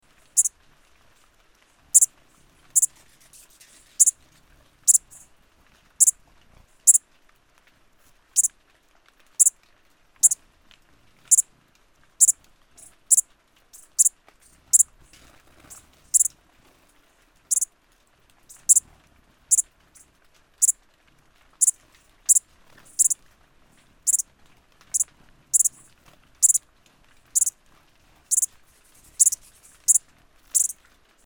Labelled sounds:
Violet-tailed Sylph (Aglaiocercus coelestis)
- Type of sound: call
- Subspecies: coelestis
- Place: RNA Las Tangaras, Choco, Colombia
- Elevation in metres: 1800
- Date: 2011-06-24 14:20
- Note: calls from a bird at a bank of feeders